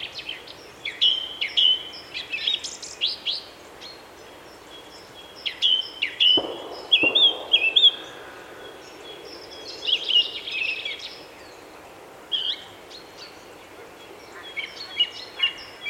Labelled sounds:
Song Thrush (Turdus philomelos)
- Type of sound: song